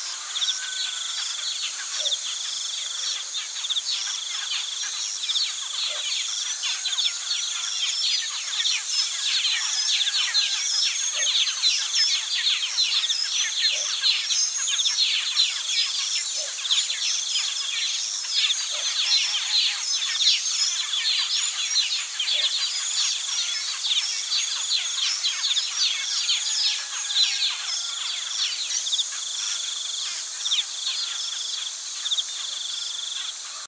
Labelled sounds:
Taveta Weaver (Ploceus castaneiceps)
- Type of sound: call